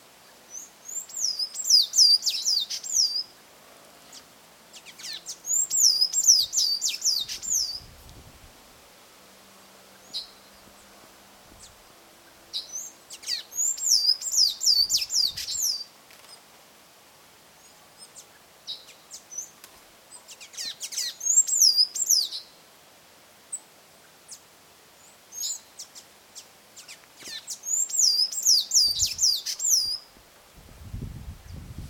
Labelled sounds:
Sayaca Tanager (Thraupis sayaca)
- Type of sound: song
- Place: Chajarí, 3 Km al sur, camino vecinal cont. calle Guatemala cerca Tres Hermanas, Dpto. Federación, Entre Ríos, Argentina
- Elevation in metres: 69
- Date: 2011-05-03 17:45
- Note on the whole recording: Un macho, aparentemente en cortejo, vocalizaba alrededor de otros dos individuos (¿al menos una hembra?) en eucaliptos de cortina de quinta en camino vecinal. Con sol, frío, 9º C